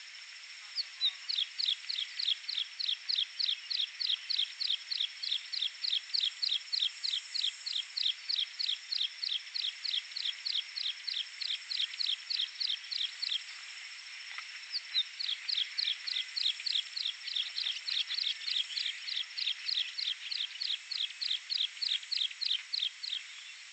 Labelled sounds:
Short-winged Cisticola (Cisticola brachypterus)
- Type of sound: song
- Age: adult
- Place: Nairobi National Park (near Nairobi), Nairobi, Kenya
- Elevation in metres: 1600
- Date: 2022-04-23 14:30
- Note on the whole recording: song of a bird perched for a long time on top of a small tree, same bird as in XC756767 and XC756768. Song seems a bit unusual due to the long series of raspy notes after the typical initial sweet notes